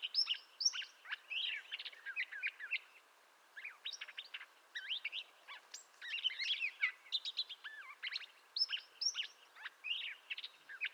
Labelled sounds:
Curve-billed Thrasher (Toxostoma curvirostre)